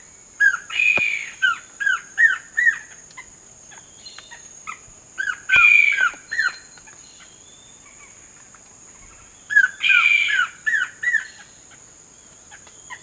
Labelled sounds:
Riparian Antbird (Cercomacroides fuscicauda)
- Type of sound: song